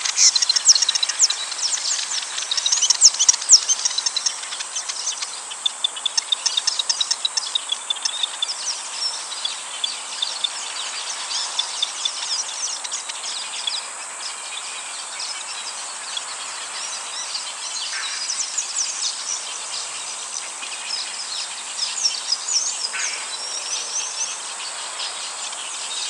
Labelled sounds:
Eastern Golden Weaver (Ploceus subaureus)